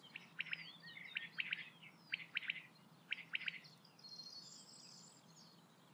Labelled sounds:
Common Quail (Coturnix coturnix)
- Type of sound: song
- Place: Dahme-Spreewald (near Bestensee), Brandenburg, Germany
- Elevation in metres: 30
- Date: 2022-05-11 06:43